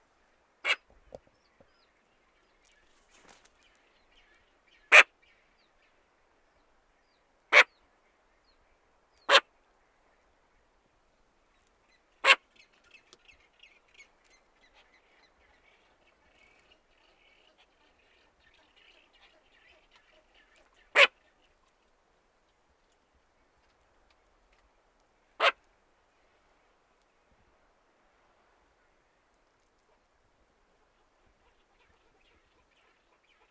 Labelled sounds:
Black-faced Sheathbill (Chionis minor)
- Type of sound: call
- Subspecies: minor
- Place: Mayes, France
- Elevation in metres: 40
- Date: 2020-03-10 11:30